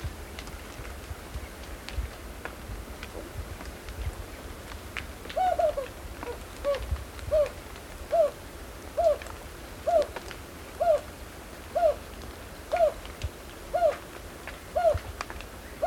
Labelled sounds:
Jocotoco Antpitta (Grallaria ridgelyi)